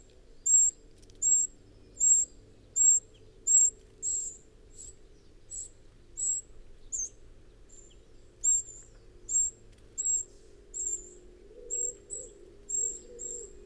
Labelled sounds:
Eurasian Wren (Troglodytes troglodytes)
- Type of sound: call